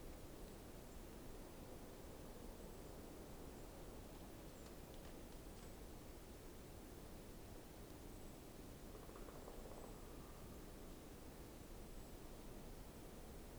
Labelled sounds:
Black Woodpecker (Dryocopus martius)